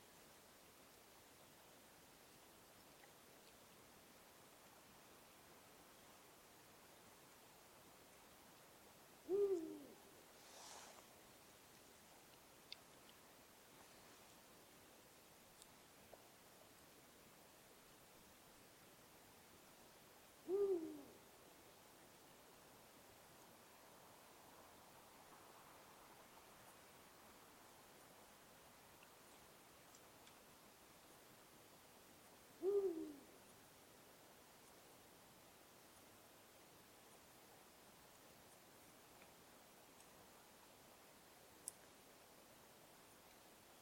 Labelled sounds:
Eurasian Eagle-Owl (Bubo bubo)
- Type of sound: song